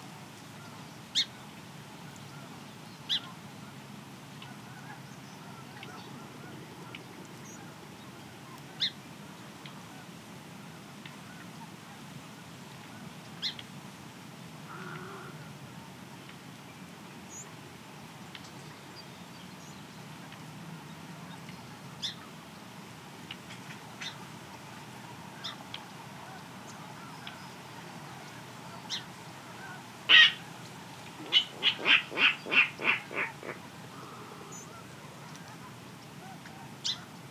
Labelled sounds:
Virginia Rail (Rallus limicola)
- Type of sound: call